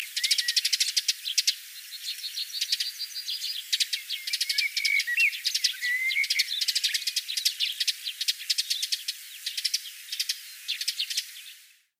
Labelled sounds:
Eurasian Tree Sparrow (Passer montanus)
- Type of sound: call
- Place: Kerzers FR, Switzerland
- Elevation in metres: 440
- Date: 2014-06-28 19:30